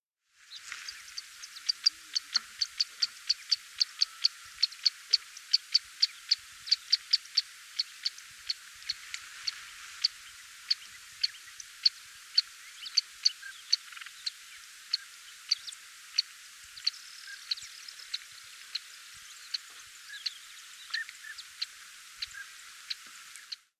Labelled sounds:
Dark-winged Miner (Geositta saxicolina)
- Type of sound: call
- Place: Junin Lake, Junín, Peru
- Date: 2008-08-01 07:15
- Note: ID certainty 100%. (Archiv. tape 535 side A track 40 seq. A)